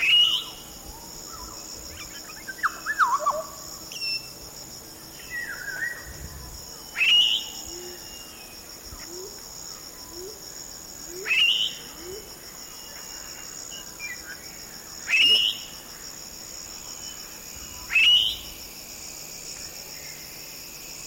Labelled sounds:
Golden Myna (Mino anais)
- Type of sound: song